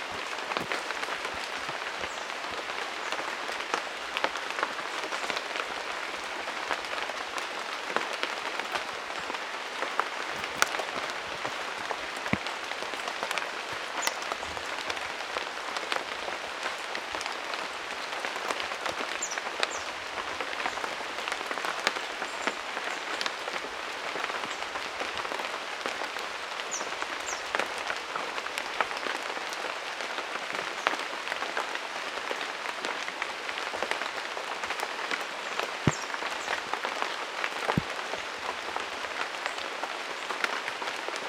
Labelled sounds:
Chapman's Bristle Tyrant (Pogonotriccus chapmani)
- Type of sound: call